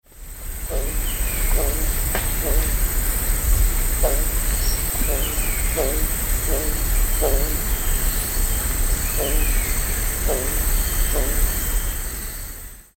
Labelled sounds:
Olive-backed Quail-Dove (Leptotrygon veraguensis)
- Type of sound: calls and wing noise
- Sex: female
- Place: Esmeraldas: Playa de Oro, village and vicinity, Río Santiago, Ecuador
- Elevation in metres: 120
- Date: 1997-08-08
- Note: Moore et al. 2013: Bird Sounds of Ecuador DVD Disturbance notes or agitated calls and wing noise when flushed